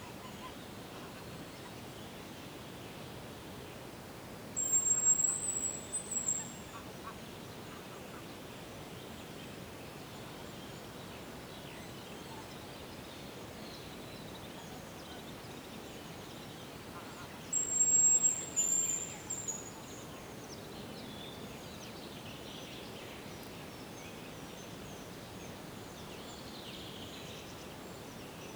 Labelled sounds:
Hazel Grouse (Tetrastes bonasia)
- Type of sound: song